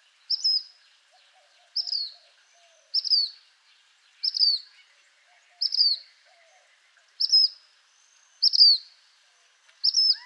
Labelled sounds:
Black Phoebe (Sayornis nigricans)
- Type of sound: dawn song